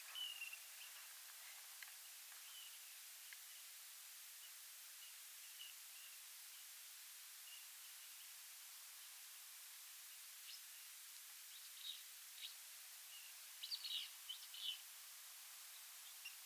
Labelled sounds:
Willow Flycatcher (Empidonax traillii)